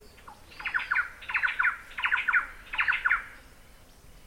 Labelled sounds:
Thrush-like Wren (Campylorhynchus turdinus)
- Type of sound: song
- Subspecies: unicolor
- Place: Pouso Alegre, Mato Grosso, Brazil
- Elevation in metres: 120
- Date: 2017-07-20 10:30